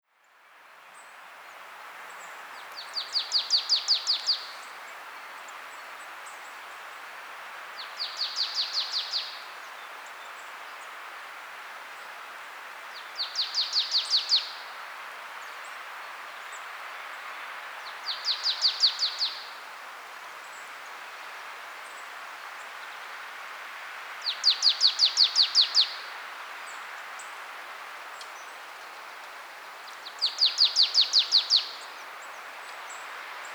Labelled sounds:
Marsh Tit (Poecile palustris)
- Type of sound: song
- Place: Naturpark Stromberg-Heuchelberg, Baden-Württemberg, Germany
- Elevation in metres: 360
- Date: 2015-03-02
- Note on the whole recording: Windy with stronger gusts. Afternoon in mixed forest